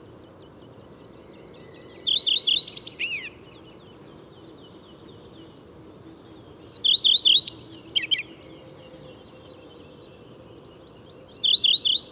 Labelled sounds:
Common Redstart (Phoenicurus phoenicurus)
- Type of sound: song